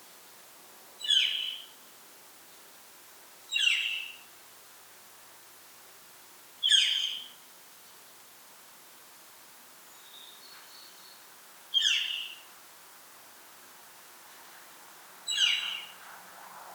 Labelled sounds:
Northern Flicker (Colaptes auratus)
- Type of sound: call
- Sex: female
- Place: Iona beach regional park, Canada
- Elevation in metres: 0
- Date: 2019-10-14 10:30
- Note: High pass filter (1000 Hz, 6dB), noise reduction (level 5)